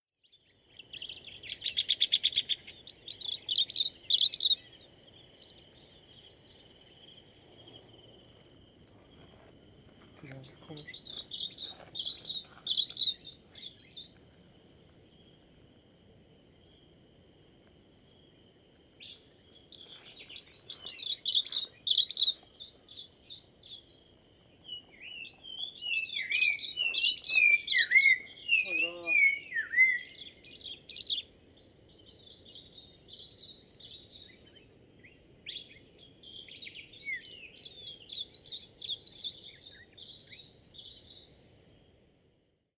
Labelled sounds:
Long-billed Crombec (Sylvietta rufescens)
- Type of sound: song
- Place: Uthswayelo Lodge/Amangwane Camp, Kosi Bay, South Africa
- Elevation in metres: 60
- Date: 2017-03-12 06:28
- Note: Kosi Bay near Utshwayelo Lodge. Black-crowned Tchagra at 0:23